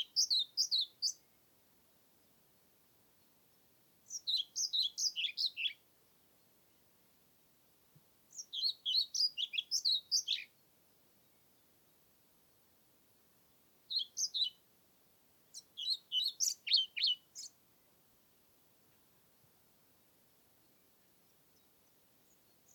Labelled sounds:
European Pied Flycatcher (Ficedula hypoleuca)
- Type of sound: song